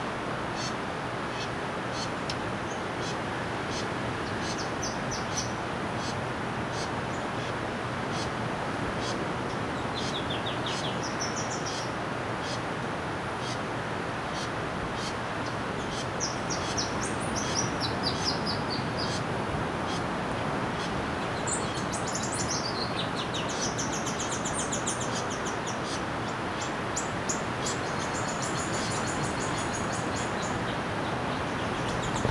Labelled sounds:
Seychelles Warbler (Acrocephalus sechellensis)
- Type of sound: begging call
- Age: juvenile
- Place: Cousin Island Special Reserve, Seychelles
- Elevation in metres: 20
- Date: 2022-02-21 15:00
- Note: Recently fledged chick. Olympus LS-12